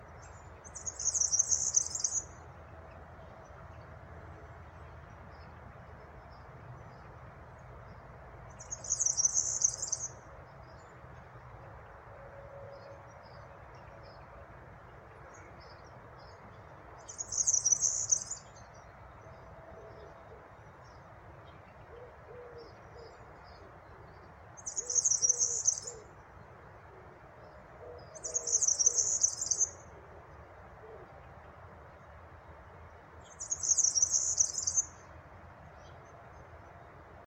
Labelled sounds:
European Serin (Serinus serinus)
- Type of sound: song
- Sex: male
- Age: adult
- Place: Ludwigsburg (near Korntal-Münchingen), Stuttgart, Baden-Württemberg, Germany
- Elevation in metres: 320
- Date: 2021-07-14 07:00